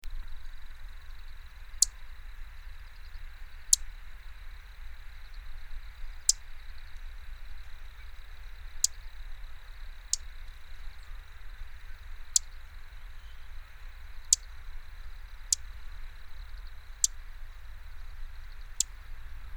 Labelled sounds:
LeConte's Sparrow (Ammospiza leconteii)
- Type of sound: alarm call
- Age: adult
- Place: Prairie Green, Kane County, Illinois, United States
- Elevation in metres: 220
- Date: 2019-10-24 16:59
- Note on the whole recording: Agitated behavior. This same bird earlier gave a twitter series (comparable to XC103078) when I flushed it from foraging